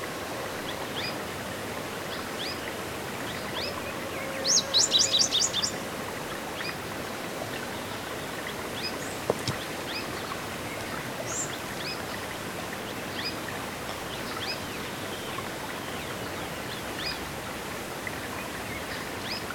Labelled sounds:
White-winged Brushfinch (Atlapetes leucopterus)
- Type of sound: song